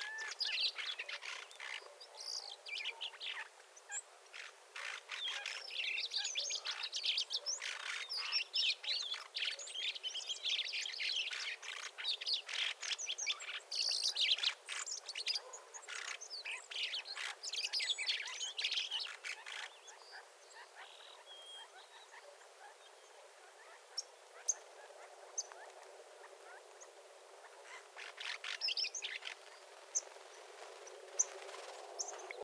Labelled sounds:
Lark Sparrow (Chondestes grammacus)